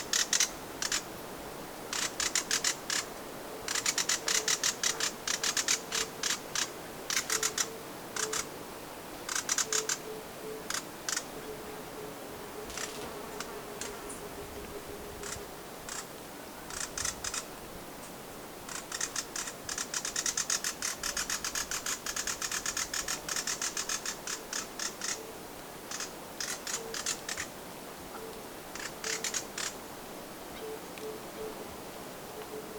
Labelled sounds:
Rubeho Akalat (Sheppardia aurantiithorax)
- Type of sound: call